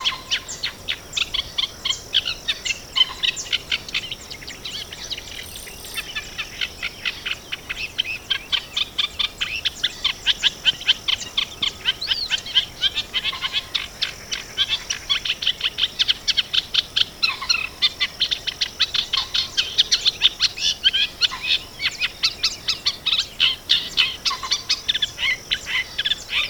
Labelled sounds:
Eurasian Reed Warbler (Acrocephalus scirpaceus)
- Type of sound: song
- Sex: male
- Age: adult
- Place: Porto Mantovano (near Curtatone), Provincia di Mantova, Lombardia, Italy
- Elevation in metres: 20
- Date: 2020-06-12 07:00